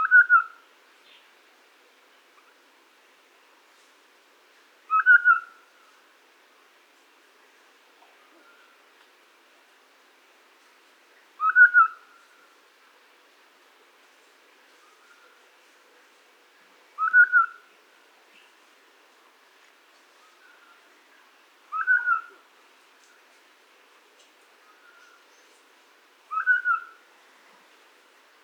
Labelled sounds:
Streak-breasted Scimitar Babbler (Pomatorhinus ruficollis)
- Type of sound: song